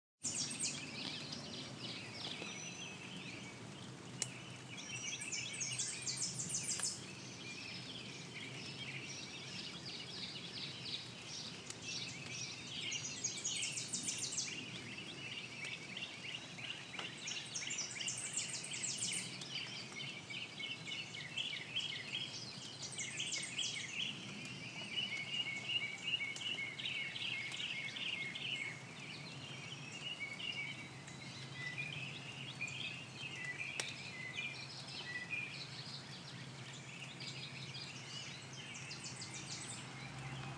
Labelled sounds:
Tennessee Warbler (Leiothlypis peregrina)
- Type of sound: song
- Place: Southaven, DeSoto County, Mississippi, United States
- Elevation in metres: 110
- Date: 2015-04-17 12:00
- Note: Heard singing in willow oak but could not locate